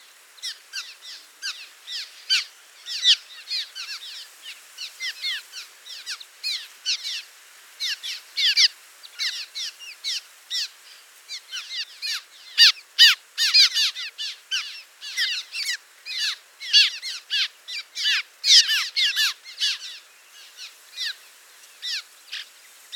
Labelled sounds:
American Cliff Swallow (Petrochelidon pyrrhonota)
- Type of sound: call
- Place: Buena Vista Grasslands, Portage County, WI, United States
- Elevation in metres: 323
- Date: 2010-06-06 09:00